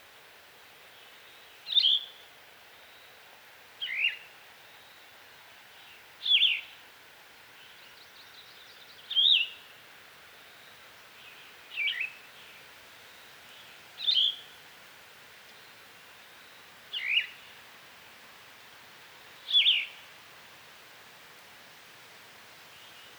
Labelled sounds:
Yellow-throated Vireo (Vireo flavifrons)
- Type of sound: song